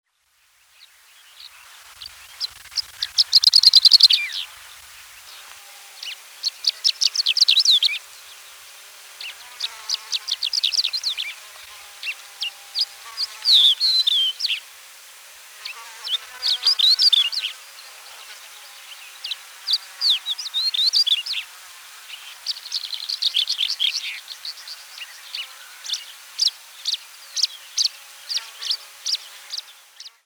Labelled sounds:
Hume's Short-toed Lark (Calandrella acutirostris)
- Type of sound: song
- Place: Aman kutan, Uzbekistan
- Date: 2006-05-09